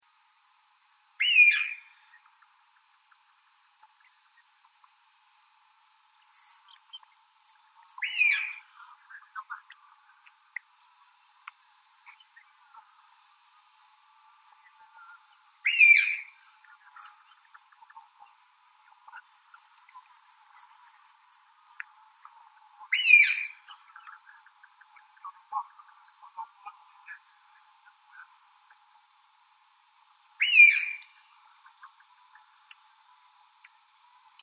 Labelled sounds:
Chinese Bamboo Partridge (Bambusicola thoracicus)
- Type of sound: call
- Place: Shenzhen, Guangdong, China
- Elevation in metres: 130
- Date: 2023-05-20 09:40